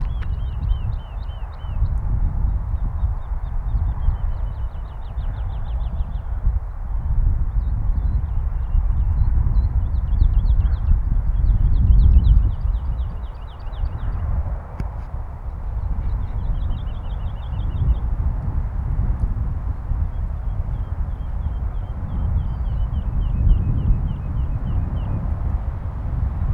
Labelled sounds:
Woodlark (Lullula arborea)
- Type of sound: song
- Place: Gmina Rydzyna (near Rydzyna), leszczyński, wielkopolskie, Poland
- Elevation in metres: 90
- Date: 2020-03-18 13:30
- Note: Pine forest edge close to meadows